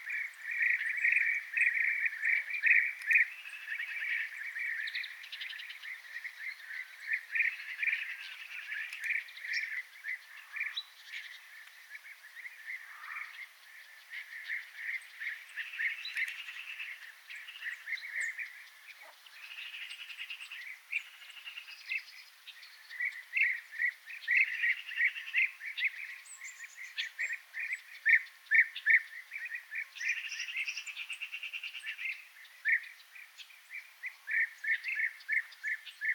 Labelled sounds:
European Bee-eater (Merops apiaster)
- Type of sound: flight call